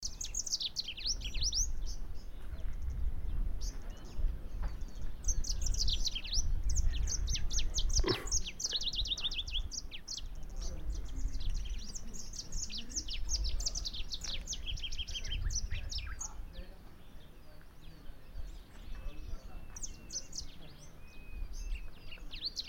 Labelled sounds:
White-bellied Canary (Crithagra dorsostriata)
- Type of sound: song
- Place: Satao Elerai, Kajiado County, Kenya
- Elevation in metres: 1500
- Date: 2017-12-25 13:30